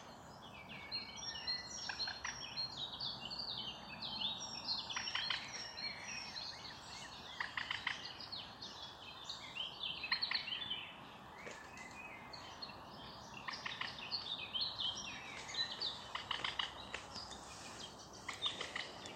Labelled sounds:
Common Moorhen (Gallinula chloropus)
- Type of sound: alarm call